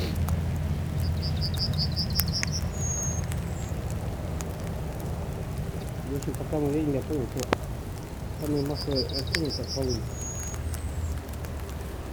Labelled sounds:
Yellowhammer (Emberiza citrinella)
- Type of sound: song